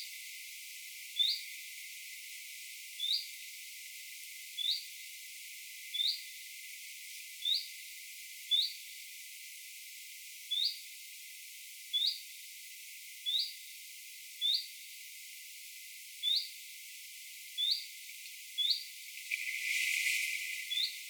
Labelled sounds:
Common Chiffchaff (Phylloscopus collybita)
- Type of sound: call